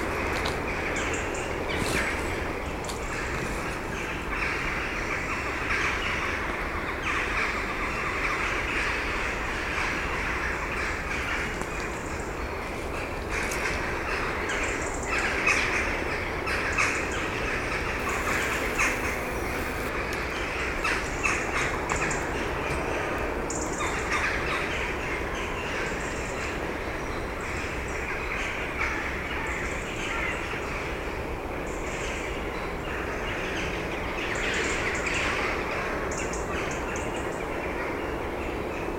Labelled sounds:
Western Jackdaw (Coloeus monedula)